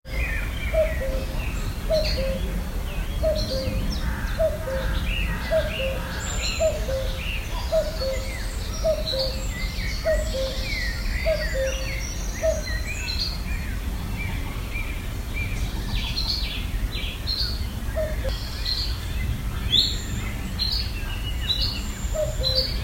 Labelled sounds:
Common Cuckoo (Cuculus canorus)
- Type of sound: call
- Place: Arrondissement de Mulhouse (near Saint-Louis), Haut-Rhin, Grand Est, France
- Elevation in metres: 240
- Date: 2022-05-19 11:00